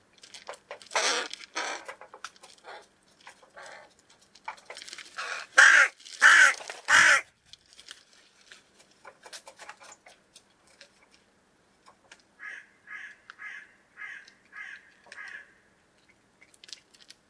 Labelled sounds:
Hooded Crow (Corvus cornix)
- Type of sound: call
- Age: adult
- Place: Berlin-Kreuzberg, Germany
- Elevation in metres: 40
- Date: 2022-07-25 07:58
- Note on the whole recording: Communication between a number of crows. Eurasian magpies (Pica pica) are also present. Urban enviroment with maple, poplar, basswood and plane trees, and also some bushes and lawns. Feeding place covered with gravel. WS853. Gain: 2.5 dB; NR: -6 dB; LPF: No; HPF: No. 23°C, light wind sw, clear sky with a few clouds. Bird ID verified by automatic wildlife camera